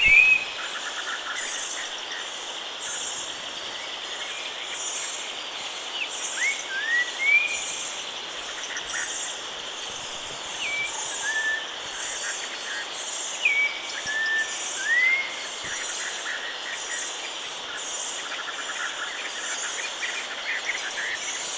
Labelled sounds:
Tanzanian Illadopsis (Illadopsis distans)